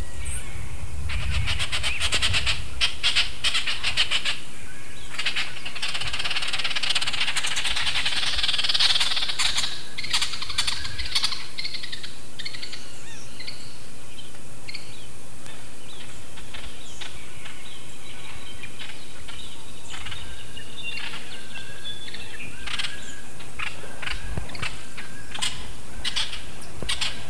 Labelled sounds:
Grey-barred Wren (Campylorhynchus megalopterus)